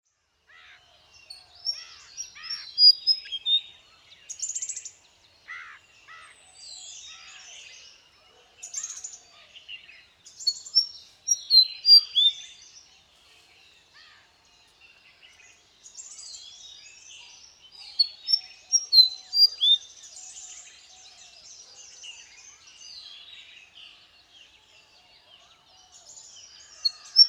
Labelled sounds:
White-throated Fantail (Rhipidura albicollis)
- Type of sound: song
- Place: Forest Research Institute (FRI), New Forest Campus, Uttarakhand, India
- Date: 2019-04-12 6:14